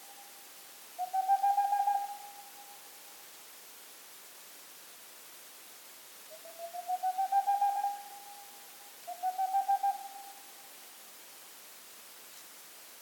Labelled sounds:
Boreal Owl (Aegolius funereus)
- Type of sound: song